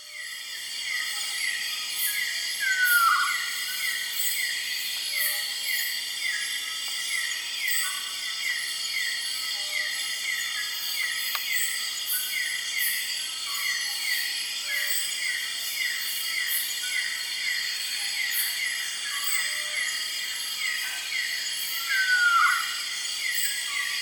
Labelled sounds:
Sunda Frogmouth (Batrachostomus cornutus)
- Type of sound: call
- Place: Kubah National Park, waterfall trail, Sarawak, Malaysia
- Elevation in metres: 340
- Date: 2014-05-24 23:00